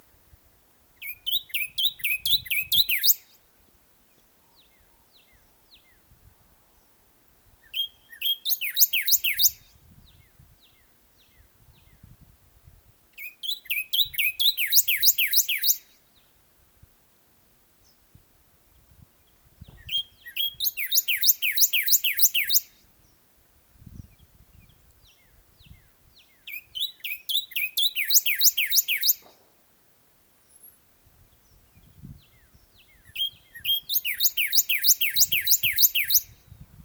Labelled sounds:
Northern Cardinal (Cardinalis cardinalis)
- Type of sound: song
- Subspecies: superbus
- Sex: male
- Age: adult
- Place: Finisterra, Pima County, Arizona, United States
- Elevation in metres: 950
- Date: 2022-03-08 09:00
- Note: Recording trimmed and normalized. Male singing from the top of a palo verde; another male counter-singing in the distance. Subspecies ID'd by range and larger crest and less black in face than nominative